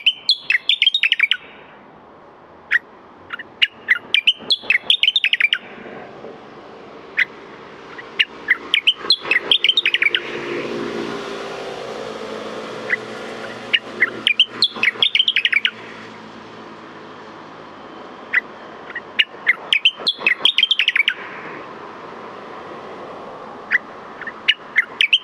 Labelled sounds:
Gray's Grasshopper Warbler (Helopsaltes fasciolatus)
- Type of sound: song